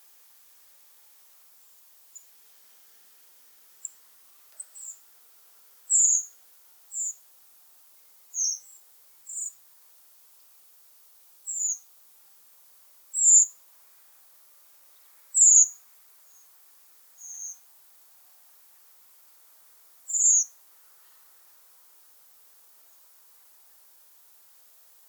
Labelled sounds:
Redwing (Turdus iliacus)
- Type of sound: flight call, nocturnal flight call
- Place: Arnhem, Arnhem, Gelderland, Netherlands
- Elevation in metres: 10
- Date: 2019-10-23 22:18